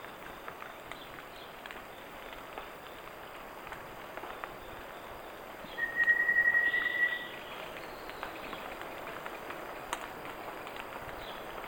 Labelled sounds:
Rufous-fronted Babbler (Cyanoderma rufifrons)
- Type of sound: song